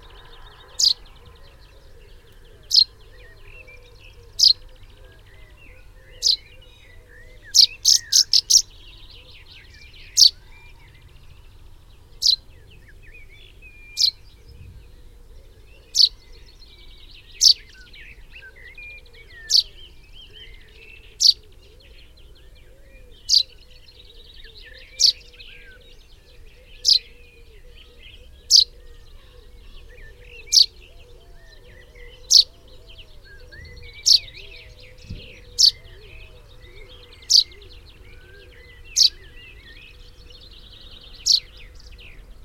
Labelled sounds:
Common Chaffinch (Fringilla coelebs)